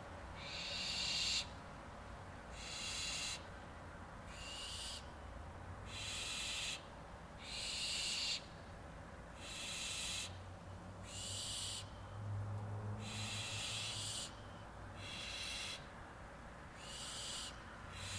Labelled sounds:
Western Barn Owl (Tyto alba)